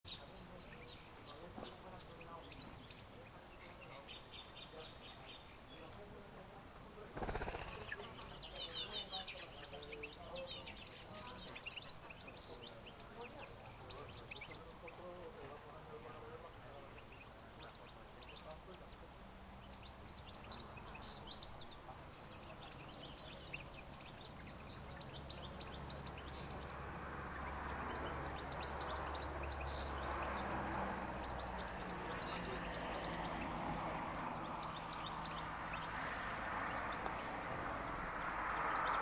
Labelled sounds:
European Goldfinch (Carduelis carduelis)
- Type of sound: call, flight call, song
- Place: refugio de la serpiente, estepa, Sevilla, Andalucía, Spain
- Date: 2015-01-10